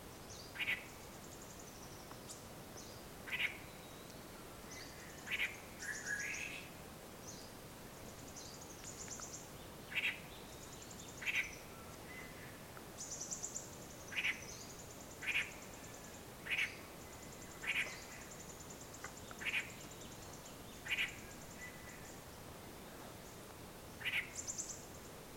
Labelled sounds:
Giant Nuthatch (Sitta magna)
- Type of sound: call
- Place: Pahompok National Park, Fang, Chiang Mai, Thailand
- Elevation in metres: 900
- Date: 2013-11-24 12:00